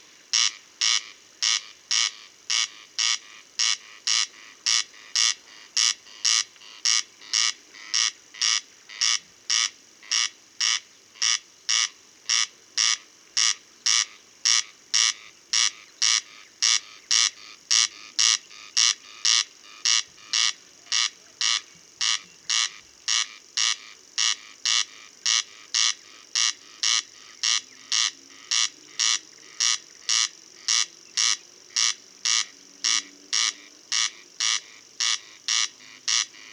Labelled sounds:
Corn Crake (Crex crex)
- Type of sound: song
- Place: Valles pagasts, Latvia
- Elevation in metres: 50
- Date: 2005-06-10 00:45